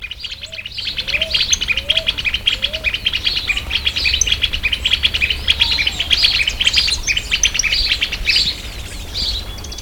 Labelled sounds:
Greater Wagtail-Tyrant (Stigmatura budytoides)
- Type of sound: song
- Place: Tambo, near Comarapa, Santa Cruz, Bolivia
- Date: 2002-02-20 14:30
- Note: Perch height 3 m. Distance to mike: 10 m. duet by pair of birds. Habitat: Dry forest. Ref: BOL01A049